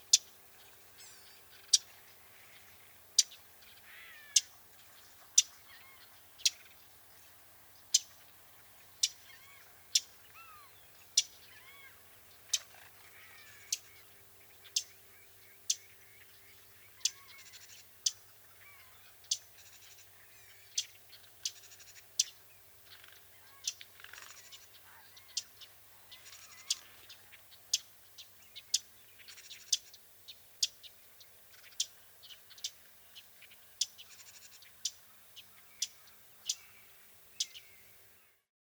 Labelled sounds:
Common Yellowthroat (Geothlypis trichas)
- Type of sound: call